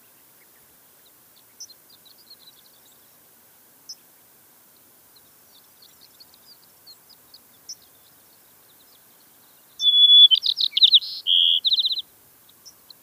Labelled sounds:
White-crowned Sparrow (Zonotrichia leucophrys)